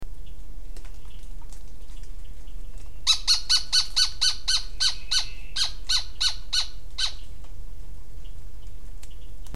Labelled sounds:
Mountain Owlet-nightjar (Aegotheles albertisi)
- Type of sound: call
- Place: Kumul Lodge, Enga province, Papua New Guinea
- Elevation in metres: 2800
- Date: 2019-07-28 04:30
- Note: Recorded with Wildlife Acoustics SM4 circa 1m above ground, at edge of woodland. Original sound 48kHz 16 but wave file, converted to variable bit MP3. Sound level adjusted to -3dB. One mic click removed from recording manually (click not crossing sonogram)